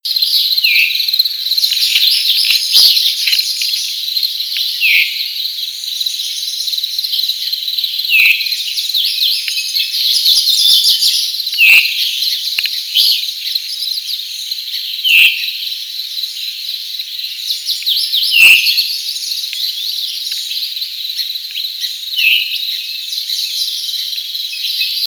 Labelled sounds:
Veery (Catharus fuscescens)
- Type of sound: call
- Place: Pahranagat National Wildlife Refuge, Lincoln County, Nevada, United States
- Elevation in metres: 1000
- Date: 2009-05-31 08:00